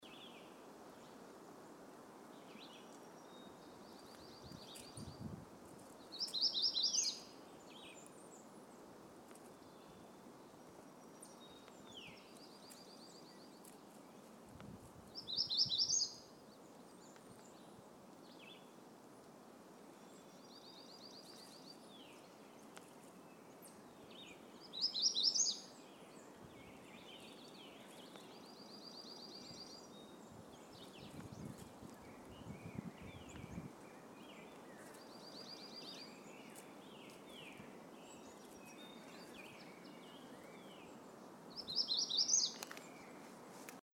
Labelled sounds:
Magnolia Warbler (Setophaga magnolia)
- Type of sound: song
- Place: Caroline (near Brooktondale), Tompkins County, New York, United States
- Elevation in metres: 380
- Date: 2020-05-20 11:00